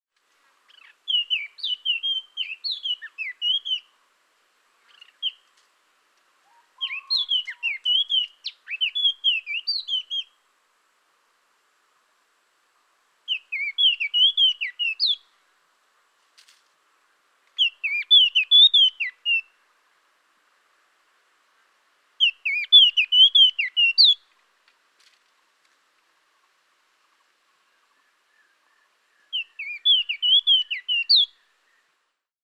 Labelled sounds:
Spot-throated Babbler (Pellorneum albiventre)
- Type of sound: song
- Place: Eagle Nest, Sessni area and lower, Arrunachal Pradesh, India
- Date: 2018-04-02 14:00